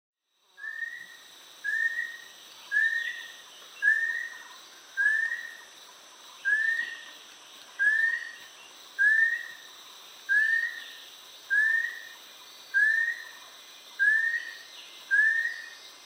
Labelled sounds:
Rufous-collared Kingfisher (Actenoides concretus)
- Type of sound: song
- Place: Kuala Terenggan area. Taman Negara, Pahang, Malaysia
- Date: 2014-06-03 13:30